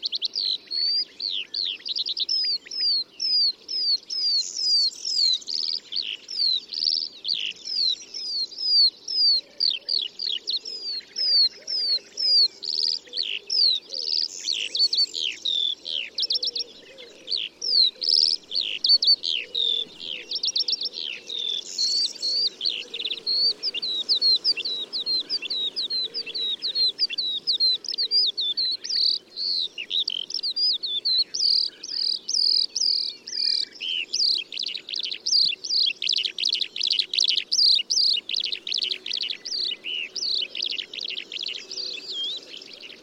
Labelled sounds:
Eurasian Skylark (Alauda arvensis)